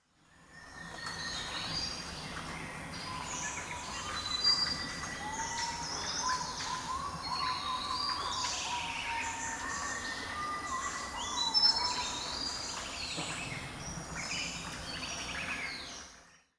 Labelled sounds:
Wedge-tailed Green Pigeon (Treron sphenurus)
- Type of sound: song
- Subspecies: sphenurus
- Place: Kaeng Krachan National Park, KM 26-29, Phetchaburi, Thailand
- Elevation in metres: 900
- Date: 2017-12-12 07:30